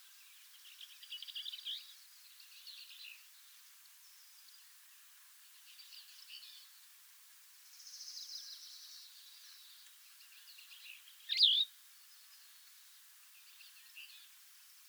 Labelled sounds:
Plumbeous Vireo (Vireo plumbeus)